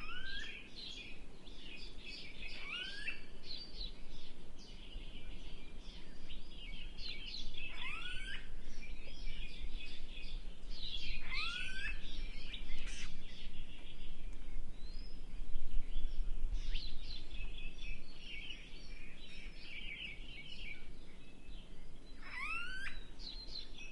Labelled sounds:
Smooth-billed Ani (Crotophaga ani)
- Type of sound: call